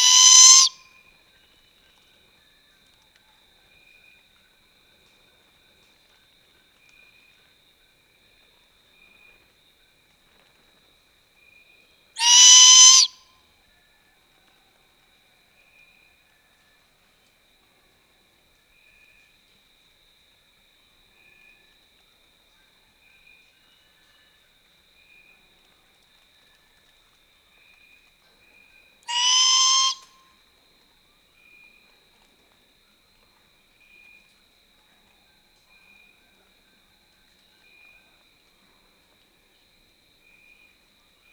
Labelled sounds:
Cinereous Owl (Strix sartorii)
- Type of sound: call